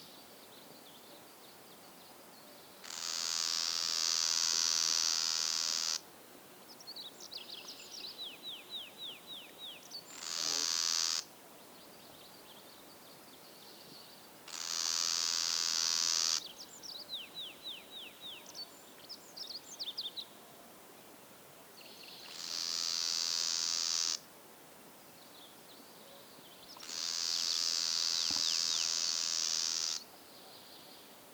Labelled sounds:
Chinese Bush Warbler (Locustella tacsanowskia)
- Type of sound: song